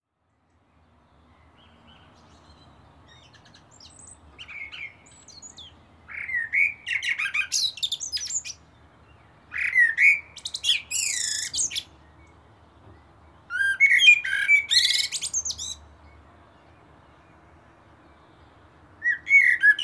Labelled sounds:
Common Blackbird (Turdus merula)
- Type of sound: song
- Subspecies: merula
- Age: adult
- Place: Hochdorf / Enz, Baden-Württemberg, Germany
- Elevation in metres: 360
- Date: 2022-03-16 06:34